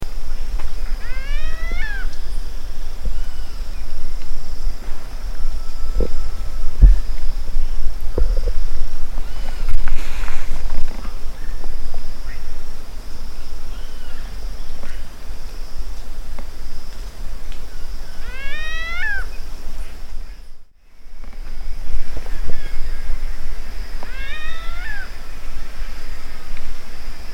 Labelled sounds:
Grey-headed Kite (Leptodon cayanensis)
- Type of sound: call
- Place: Reserva Ecológica de Guapi Açu (REGUA), RJ, Brazil
- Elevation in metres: 30
- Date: 2014-08-18 09:07
- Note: Calls from bird soaring well overhead of Yellow Trail on south bank of wetland pond, with silence gap spanning about 30 seconds